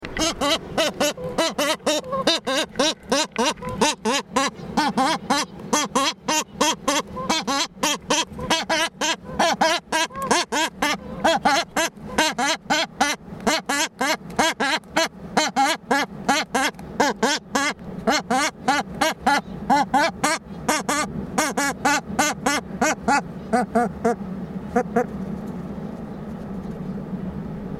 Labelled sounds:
Cory's Shearwater (Calonectris borealis)
- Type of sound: call
- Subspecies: borealis
- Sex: female, male
- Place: Selvagem Grande, Ilhas Selvagens, Portugal
- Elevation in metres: 100
- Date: 2016-03-31 19:00
- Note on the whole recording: Copulation-call: harsh call is the male, the peeping call is the female. With happy end.. Total copulation lasted 3,5 minutes